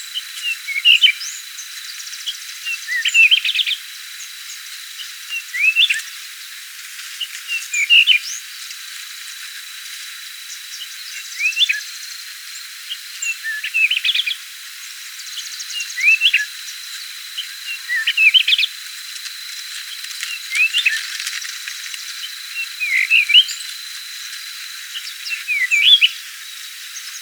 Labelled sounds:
Cape Robin-Chat (Cossypha caffra)
- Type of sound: song